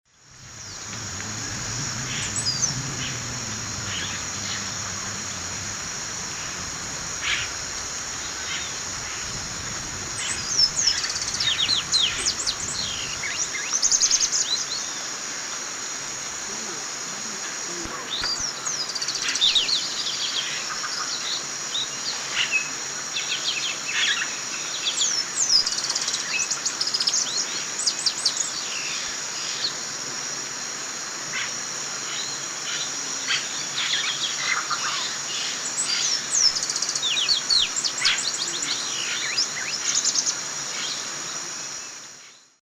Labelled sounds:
Shiny Cowbird (Molothrus bonariensis)
- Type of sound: song
- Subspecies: riparius
- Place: Sucumbíos: 'La Selva Jungle Lodge', n bank Río Napo, Ecuador
- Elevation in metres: 220